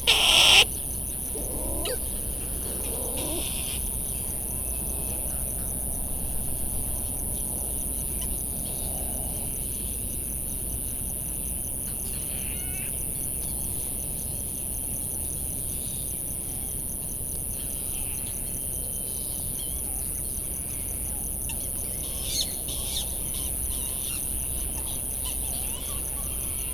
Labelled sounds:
Bonin Petrel (Pterodroma hypoleuca)